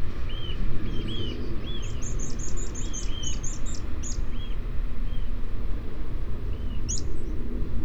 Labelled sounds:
European Rock Pipit (Anthus petrosus)
- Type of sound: call
- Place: Inishbofin, Galway, Ireland
- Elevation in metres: 10
- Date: 2022-10-08 09:30